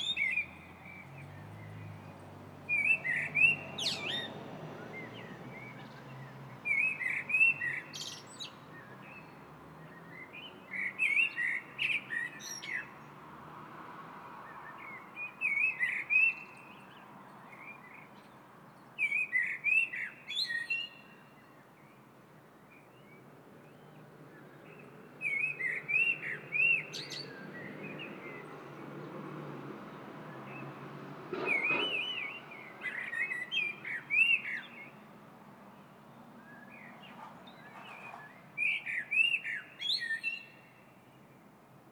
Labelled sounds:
Common Blackbird (Turdus merula)